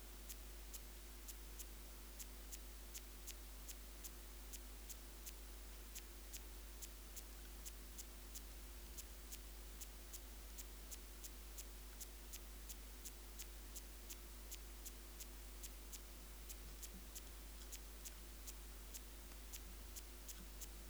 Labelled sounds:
Raymond's Bush-cricket (Yersinella raymondii)
- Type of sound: calling song